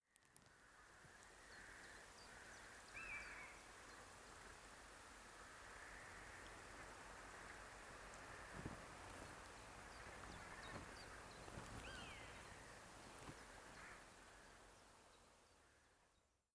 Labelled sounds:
Common Buzzard (Buteo buteo)
- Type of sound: flight call
- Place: Isle of Wight (near Ventnor), Isle of Wight, England, United Kingdom
- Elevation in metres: 110
- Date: 2020-05-21 11:35
- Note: 00:02. 00:11. Reacting (being mobbed)